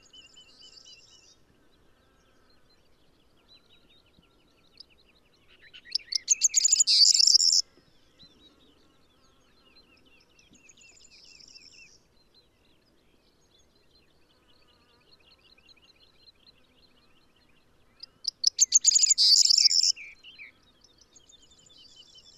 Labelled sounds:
Corn Bunting (Emberiza calandra)
- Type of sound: song